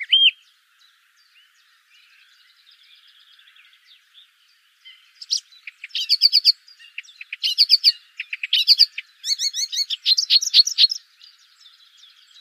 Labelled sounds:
Icterine Warbler (Hippolais icterina)
- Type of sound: song